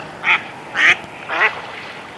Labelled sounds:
Mallard (Anas platyrhynchos)
- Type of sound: flight call
- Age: adult
- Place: Lesopark Shcholokovskiy Khutor (near Nizhnij Novgorod), Nizhny Novgorod Urban Okrug, Nizhegorodskaya oblast', Russian Federation
- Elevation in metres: 140
- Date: 2020-05-02 09:11